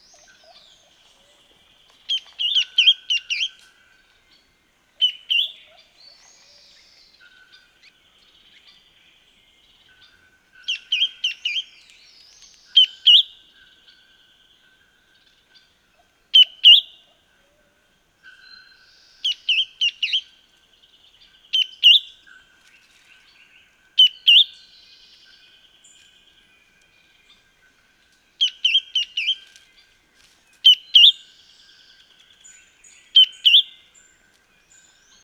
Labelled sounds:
Ferruginous Antbird (Drymophila ferruginea)
- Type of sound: song